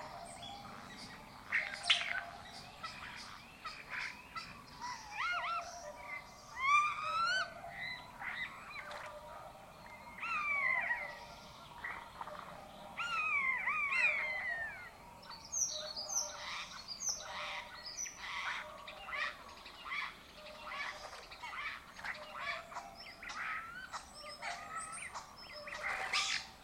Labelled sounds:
Common Starling (Sturnus vulgaris)
- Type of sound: song